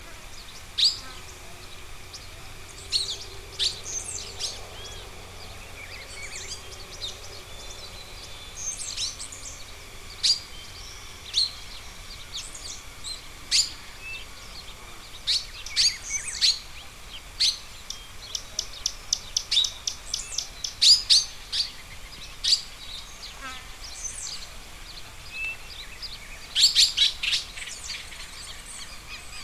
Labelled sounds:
Pale Baywing (Agelaioides fringillarius)
- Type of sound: call
- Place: Salgueiro area, Pernambuco, Brazil
- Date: 2004-01-28 14:00
- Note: ID certainty 100%. (Archiv. tape 303 side B track 13 seq. B)